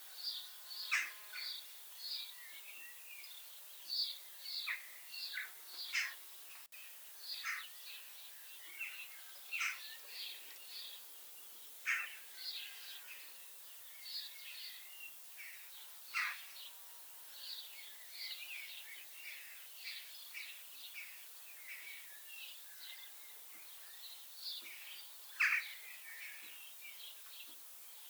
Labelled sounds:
Western Jackdaw (Coloeus monedula)